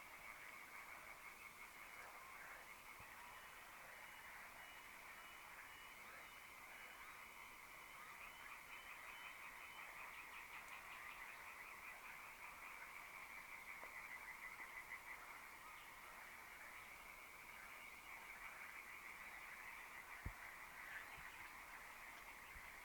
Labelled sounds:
Baillon's Crake (Zapornia pusilla)
- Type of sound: song